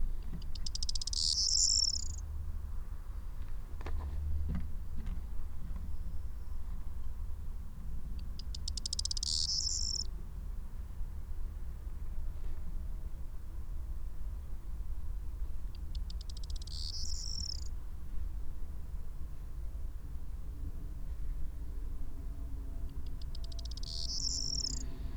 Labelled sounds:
Corn Bunting (Emberiza calandra)
- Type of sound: song
- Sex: male
- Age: adult
- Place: Ins, Canton Bern, Switzerland
- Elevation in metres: 430
- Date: 2023-04-30